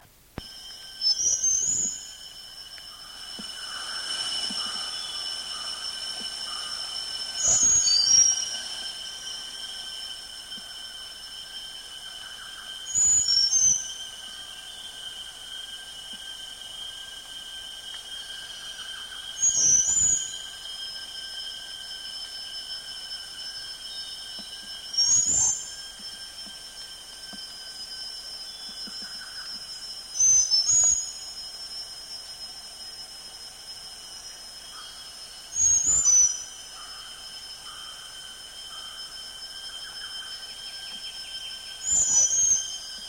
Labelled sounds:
Rufous-chested Flycatcher (Ficedula dumetoria)
- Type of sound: song
- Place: Sabah, Malaysia